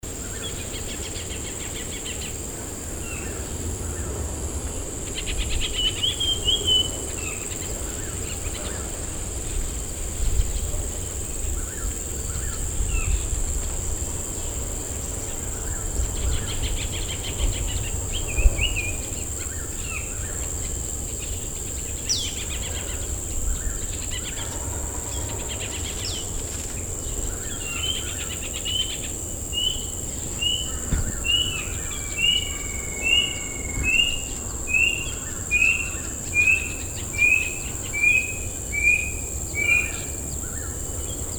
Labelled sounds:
Pied Triller (Lalage nigra)
- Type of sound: call
- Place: Singapore Kranji Marshes, Singapore
- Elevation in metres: 10
- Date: 2017-04-22 12:00